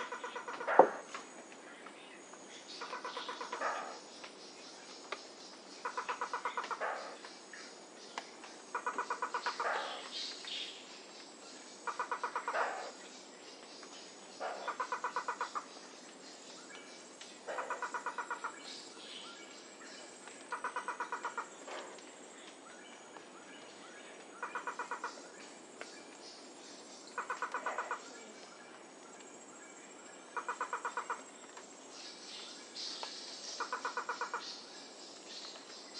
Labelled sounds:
Red-legged Crake (Rallina fasciata)